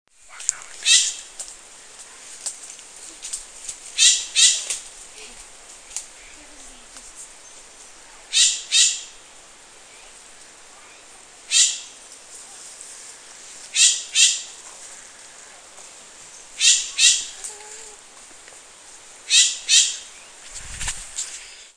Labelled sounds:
Black-collared Jay (Cyanolyca armillata)
- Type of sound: call
- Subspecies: quindiuna
- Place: Tenerife, Valle del Cauca, Colombia
- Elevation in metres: 2800
- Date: 2020-11-10 09:30